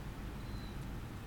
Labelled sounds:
Dunlin (Calidris alpina)
- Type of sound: flight call
- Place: Oviedo, Asturias, Principado de Asturias, Spain
- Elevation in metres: 400
- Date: 2020-04-03 06:30